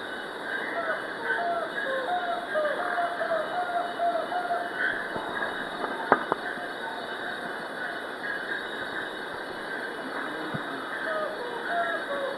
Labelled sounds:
Guadalcanal Owl (Athene granti)
- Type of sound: song